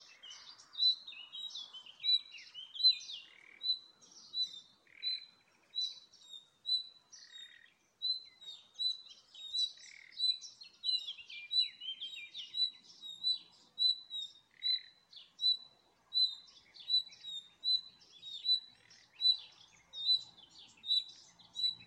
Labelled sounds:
Common Nightingale (Luscinia megarhynchos)
- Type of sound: alarm call, call
- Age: adult
- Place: Kupina, Općina Oprisavci, Brodsko-posavska županija, Croatia
- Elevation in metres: 80
- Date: 2021-06-20 14:30